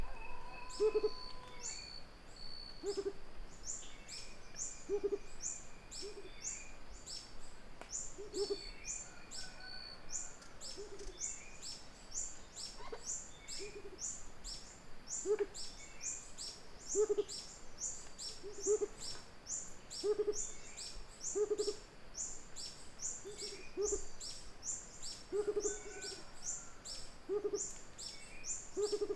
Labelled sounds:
Rufous Motmot (Baryphthengus martii)
- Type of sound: song
- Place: Mindo, Pichincha, Ecuador
- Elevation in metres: 1200
- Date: 2011-04-23 05:55
- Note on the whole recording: bird perched on tree overhanging road. Main song type, with other more distant bird in chorus